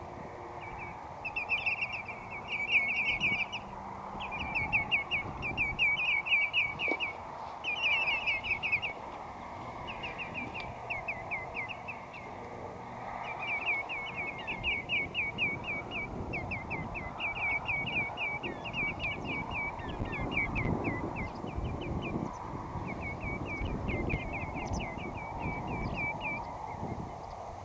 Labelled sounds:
Common Greenshank (Tringa nebularia)
- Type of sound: call, flight call
- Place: Senlisse, Yvelines, Île-de-France, France
- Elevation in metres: 180
- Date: 2018-05-01 15:00
- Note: 5 birds flying away from a stagnant pool